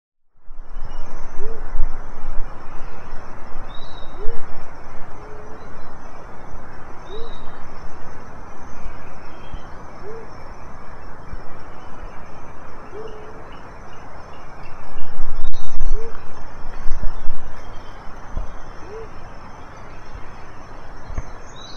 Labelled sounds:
Whooping Motmot (Momotus subrufescens)
- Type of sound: song
- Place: Quebrada la Honda, zona 1, Ibagué, Tolima, Colombia
- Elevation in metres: 850
- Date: 2017-07-21 07:00